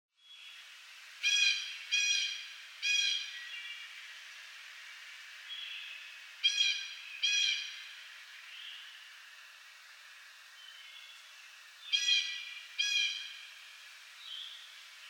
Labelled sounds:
Blue Jay (Cyanocitta cristata)
- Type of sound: call
- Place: Wyalusing State Park, Wisconsin, United States
- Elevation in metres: 320
- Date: 2011-05-20 11:06